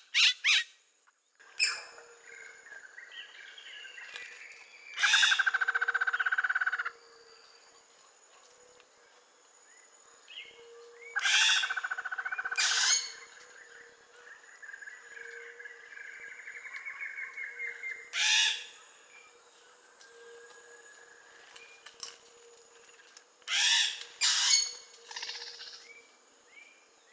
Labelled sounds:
Yellow-rumped Cacique (Cacicus cela)